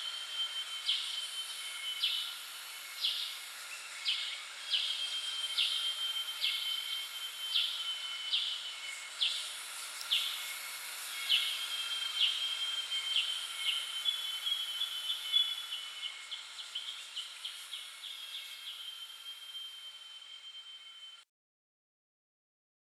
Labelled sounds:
Black-headed Bulbul (Brachypodius melanocephalos)